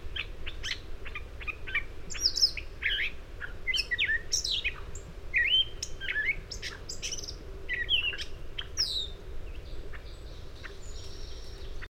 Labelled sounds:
Grey Catbird (Dumetella carolinensis)